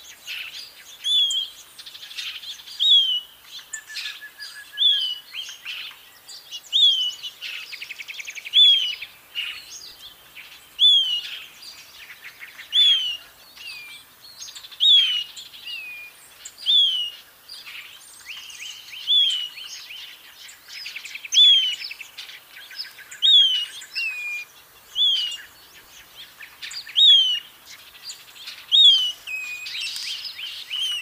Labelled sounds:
Say's Phoebe (Sayornis saya)